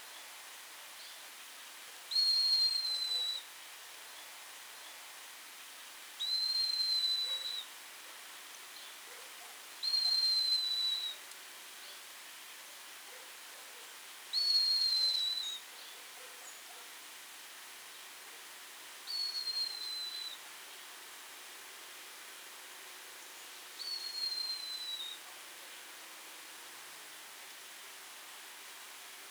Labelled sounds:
Patagonian Tyrant (Colorhamphus parvirostris)
- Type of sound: call